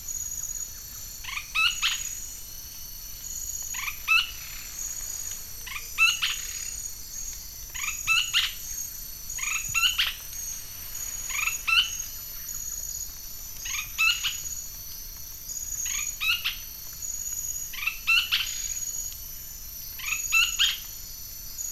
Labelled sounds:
Chestnut-throated Spinetail (Synallaxis cherriei)
- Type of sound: song